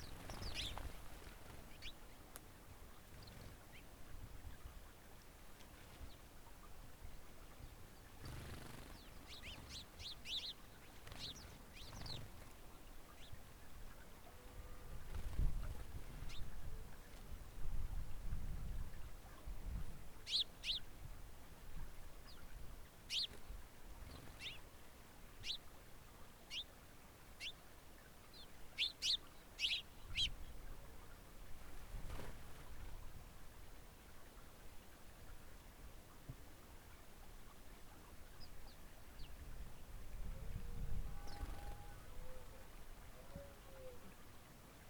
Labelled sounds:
House Sparrow (Passer domesticus)
- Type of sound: call